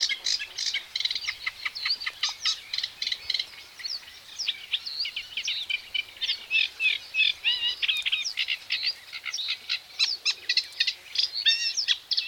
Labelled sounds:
Eurasian Reed Warbler (Acrocephalus scirpaceus)
- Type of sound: song
- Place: Carentan les Marais, Manche, Normandie, France
- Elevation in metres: 0
- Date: 2019-04-28 06:00